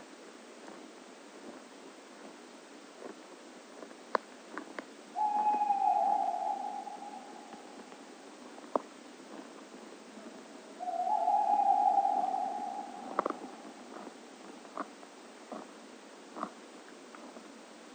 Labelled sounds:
Tawny Owl (Strix aluco)
- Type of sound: call